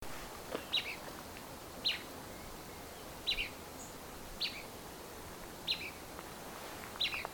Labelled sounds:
Belted Flycatcher (Xenotriccus callizonus)
- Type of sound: call
- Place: Pantin, Alta Verapaz, Guatemala
- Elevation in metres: 1700
- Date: 2018-05-05 14:30